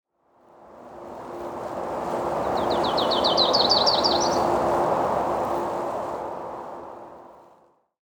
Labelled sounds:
Myrtle Warbler (Setophaga coronata)
- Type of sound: song
- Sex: male
- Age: adult
- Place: Connor's Bog, Anchorage Municipality, Alaska, United States
- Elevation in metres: 20
- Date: 2023-05-31 9:32
- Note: naturl vocalization from bog habitat